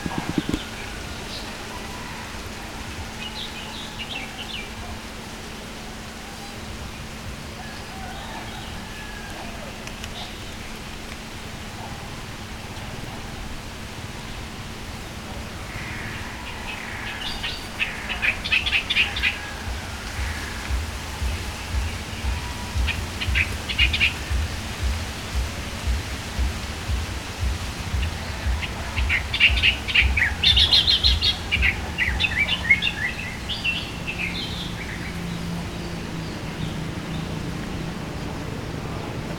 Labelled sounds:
Nauru Reed Warbler (Acrocephalus rehsei)
- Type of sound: song